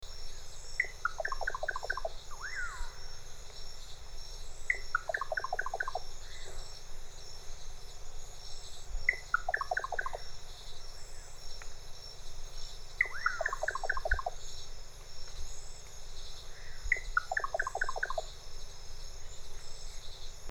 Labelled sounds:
Todd's Nightjar (Setopagis heterura)
- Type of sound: song
- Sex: male
- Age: adult
- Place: Manari, Upper Takutu-Upper Essequibo, Guyana
- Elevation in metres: 90
- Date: 2023-03-01 21:30